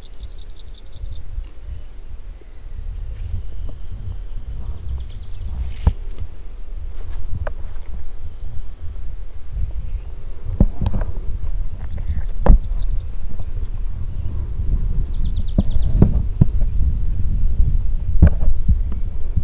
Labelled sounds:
Greater Yellow Finch (Sicalis auriventris)
- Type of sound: song